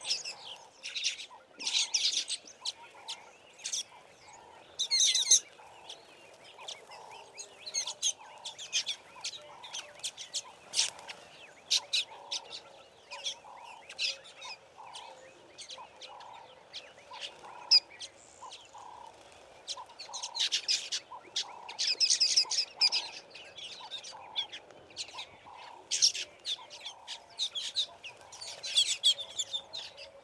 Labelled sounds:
Red-billed Quelea (Quelea quelea)
- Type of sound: song